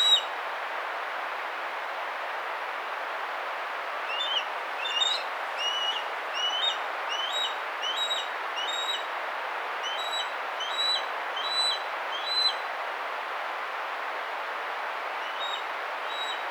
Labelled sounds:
Harris's Hawk (Parabuteo unicinctus)